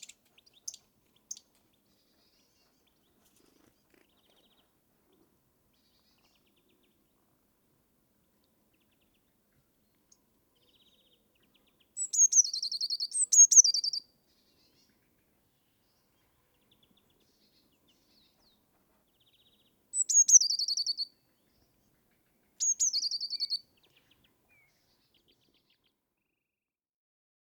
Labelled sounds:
Eurasian Blue Tit (Cyanistes caeruleus)
- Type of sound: song